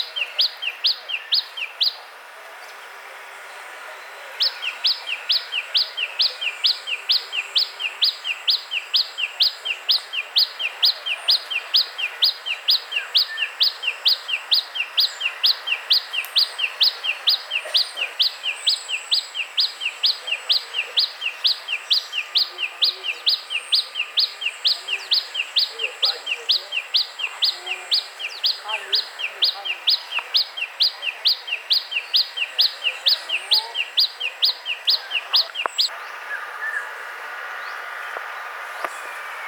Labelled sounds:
Common Tailorbird (Orthotomus sutorius)
- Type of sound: call